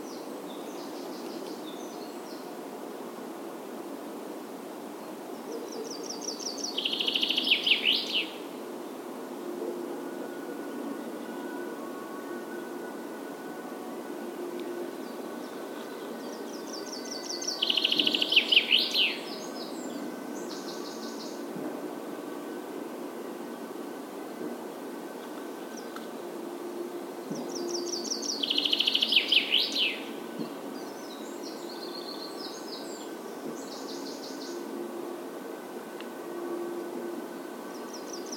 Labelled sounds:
Common Chaffinch (Fringilla coelebs)
- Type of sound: song